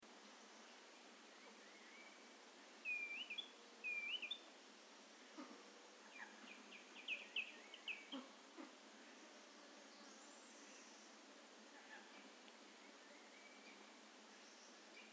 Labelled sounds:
Black-capped Becard (Pachyramphus marginatus)
- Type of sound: call, song
- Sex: male
- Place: Rebio Tinguá, Nova Iguaçu, RJ, Brazil
- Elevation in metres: 90
- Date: 2018-06-06 12:30